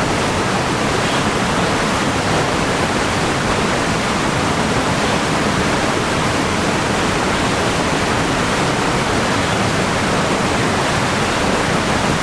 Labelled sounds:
Torrent Duck (Merganetta armata)
- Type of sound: alarm calling